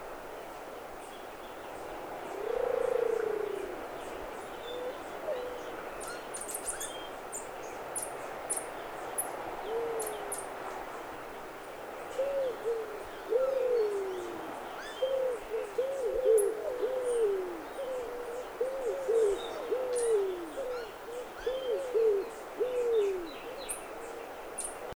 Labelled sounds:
Scaly-naped Pigeon (Patagioenas squamosa)
- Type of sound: song